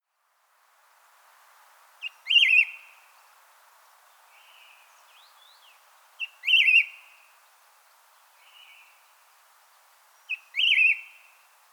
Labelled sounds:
White-whiskered Laughingthrush (Trochalopteron morrisonianum)
- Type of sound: song
- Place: Xinyi Township, Nantou County, Taiwan Province, Taiwan
- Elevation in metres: 2700
- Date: 2017-03-07 08:00